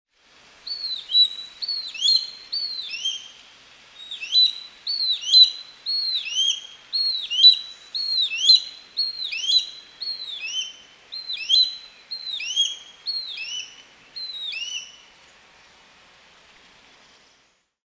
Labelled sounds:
Swallow-tailed Kite (Elanoides forficatus)
- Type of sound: flight call
- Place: Windover Way, Titusville, Brevard County, Florida, United States
- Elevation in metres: 0
- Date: 2018-03-11 13:03
- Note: three in flight, presumed nesting area